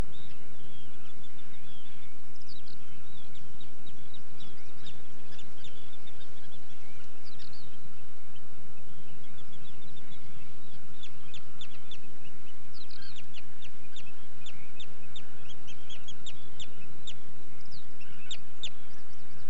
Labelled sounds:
Arctic Tern (Sterna paradisaea)
- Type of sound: flight call
- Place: Carne, Wexford, County Wexford, Ireland
- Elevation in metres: 0
- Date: 2022-07-02 07:30